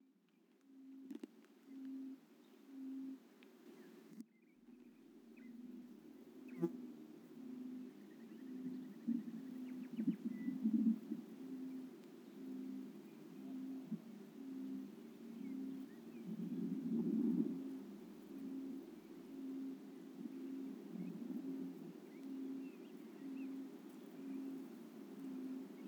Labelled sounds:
Painted Buttonquail (Turnix varius)
- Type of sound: call
- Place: Thompson Beach, Adelaide Plains Council, South Australia, Australia
- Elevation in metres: 10
- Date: 2022-11-19 09:52